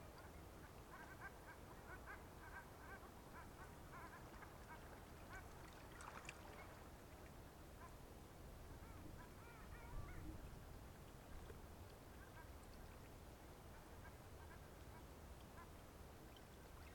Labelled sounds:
Long-tailed Duck (Clangula hyemalis)